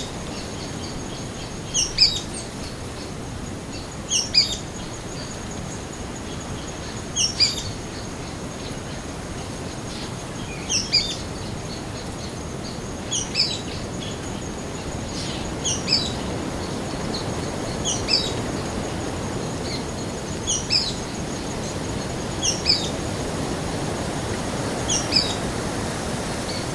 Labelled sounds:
Sooty-fronted Spinetail (Synallaxis frontalis)
- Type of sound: song